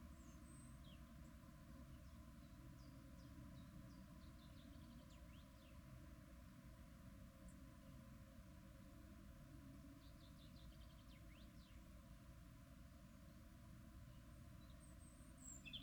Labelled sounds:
Song Thrush (Turdus philomelos)